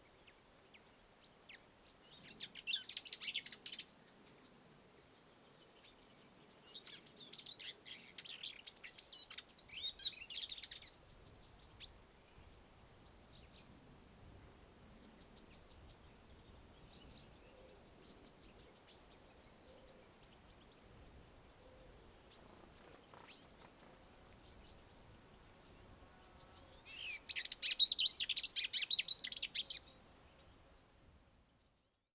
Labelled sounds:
Eastern Subalpine Warbler (Curruca cantillans)
- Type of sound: song